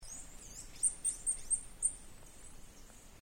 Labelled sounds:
Star-chested Treerunner (Margarornis stellatus)
- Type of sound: call
- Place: Galapagos Road, El Cairo / San Jose del Palmar, Valle del Cauca / Choco, W Andes, Colombia
- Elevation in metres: 1975
- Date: 2011-07-20 13:00
- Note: At least 6 individuals traveling in a mixed flock with Green-and-black Fruiteater [Pipreola riefferii], Orange-breasted Fruiteater [Pipreola jucunda], Sepia-brown [Sharpe's] Wren [Cinnycerthia olivascens] & Tricolored Brush-Finch [Atlapetes tricolor]